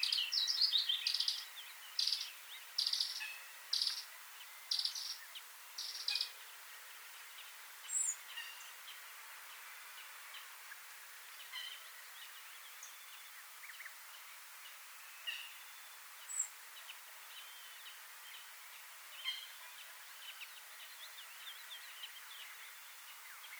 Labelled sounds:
Black-backed Tanager (Stilpnia peruviana)
- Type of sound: call